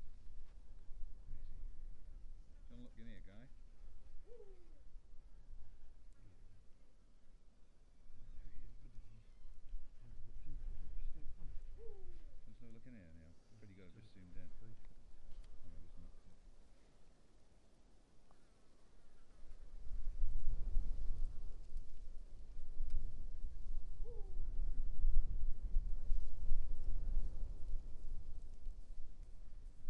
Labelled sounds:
Pharaoh Eagle-Owl (Bubo ascalaphus)
- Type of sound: song